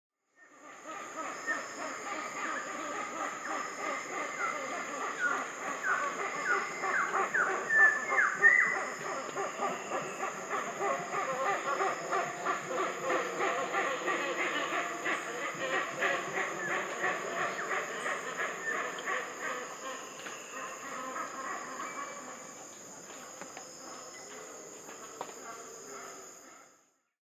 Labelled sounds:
Blyth's Hornbill (Rhyticeros plicatus)
- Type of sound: call
- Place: Weda, Central Halmahera, North Maluku, Indonesia
- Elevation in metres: 80
- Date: 2019-09-01 07:30